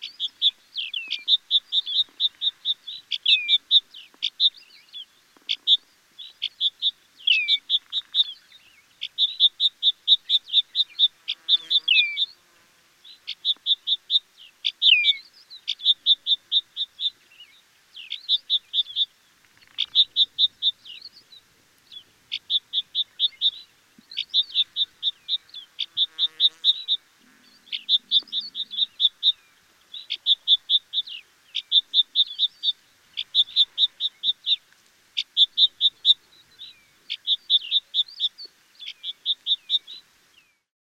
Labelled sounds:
Rosy-throated Longclaw (Macronyx ameliae)
- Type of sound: call